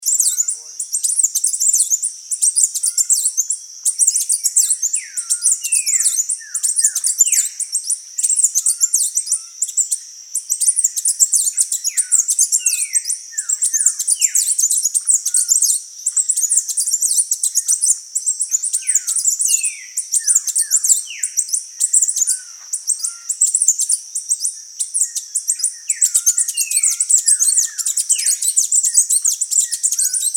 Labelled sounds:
Pearly-breasted Conebill (Conirostrum margaritae)
- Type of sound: song
- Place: Isla Yarina, Rio Napo, Loreto, Peru
- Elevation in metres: 80
- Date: 2013-12-26 07:30
- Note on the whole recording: Response to playback from a pair duetting from the top (5m up) of a Cecropia, <1m apart, on fairly young river island